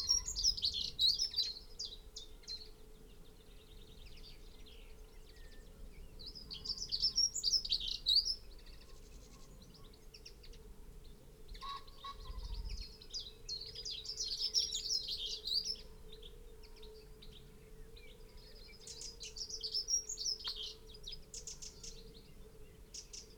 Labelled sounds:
Dunnock (Prunella modularis)
- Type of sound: song